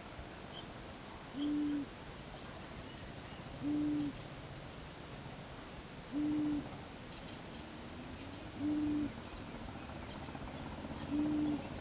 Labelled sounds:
Long-eared Owl (Asio otus)
- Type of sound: song